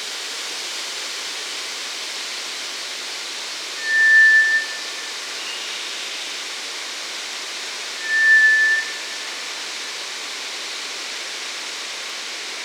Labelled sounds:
White's Thrush (Zoothera aurea)
- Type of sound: song